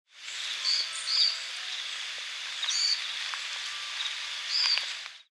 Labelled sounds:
White-eared Barbet (Stactolaema leucotis)
- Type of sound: call
- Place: Danish Forest, Arusha, Tanzania
- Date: 2019-11-09 12:00